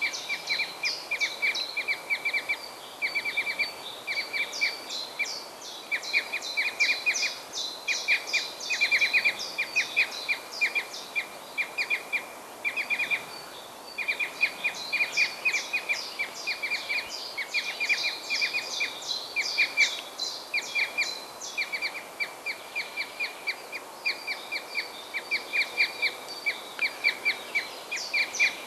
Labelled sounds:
Red Crossbill (Loxia curvirostra)
- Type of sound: call